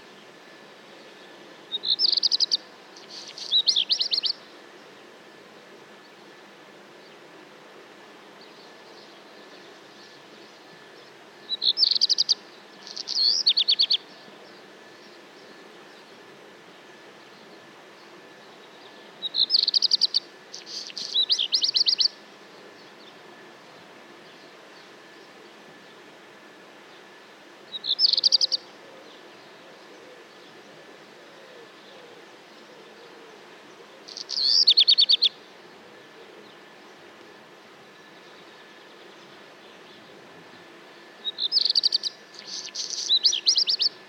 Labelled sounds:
Common Redstart (Phoenicurus phoenicurus)
- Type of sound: song